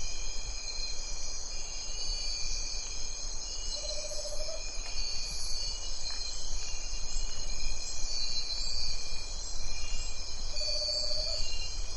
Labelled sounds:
Tropical Screech Owl (Megascops choliba)
- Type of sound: song